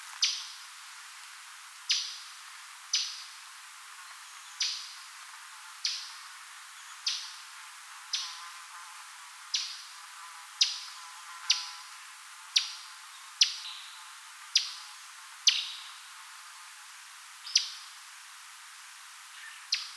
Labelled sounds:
Evergreen Forest Warbler (Bradypterus lopezi)
- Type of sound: call
- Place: Nyamigado camp (and day trips from here), Mafwemiro forest, Mpwapwa, Dodoma Region, Tanzania
- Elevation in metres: 2001
- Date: 2019-06-14 14:04